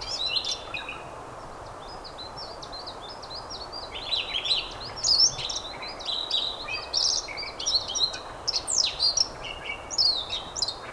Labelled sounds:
Siberian Rubythroat (Calliope calliope)
- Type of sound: song